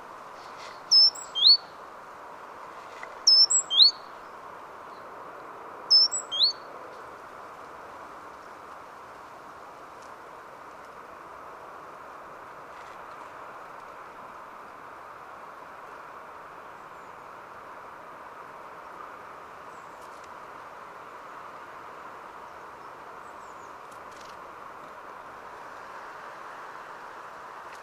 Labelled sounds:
Great Tit (Parus major)
- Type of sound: song